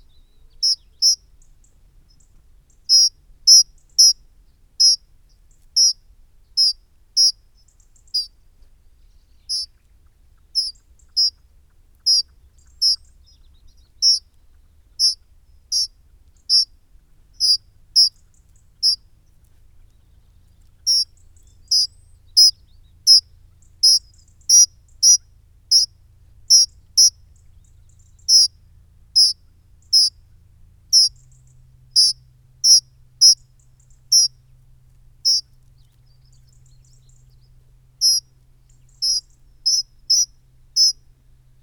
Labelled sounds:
Dunnock (Prunella modularis)
- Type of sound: call